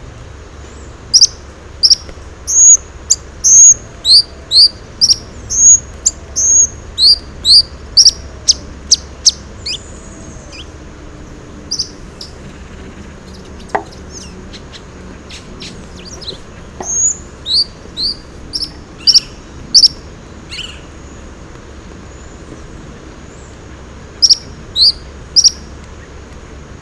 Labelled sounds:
Scaly-breasted Hummingbird (Phaeochroa cuvierii)
- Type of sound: song